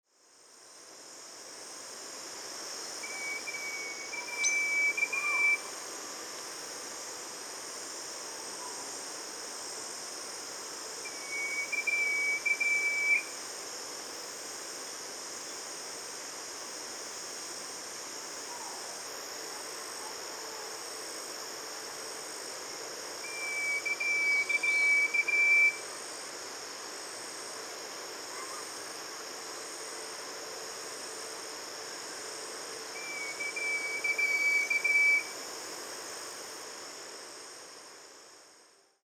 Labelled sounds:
Slaty Robin (Peneothello cyanus)
- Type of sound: song
- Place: Arfak Mountains, Vogelkop, Papua, Indonesia
- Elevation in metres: 1400
- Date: 2014-12-25 14:37
- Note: Rushing water in the background